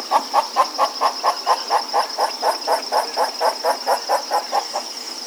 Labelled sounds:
Von der Decken's Hornbill (Tockus deckeni)
- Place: Kwa Kuchinia, Babati Rural, Manyara Region, Tanzania
- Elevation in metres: 1100
- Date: 2023-04-25 12:30